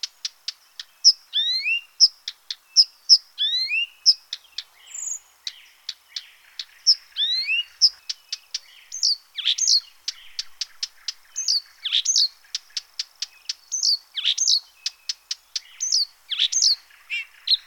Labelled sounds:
Blyth's Reed Warbler (Acrocephalus dumetorum)